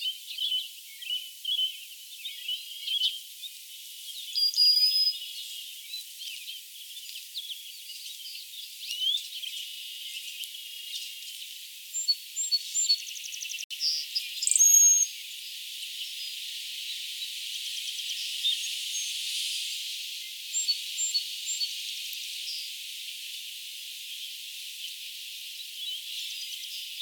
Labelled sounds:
Brown-headed Cowbird (Molothrus ater)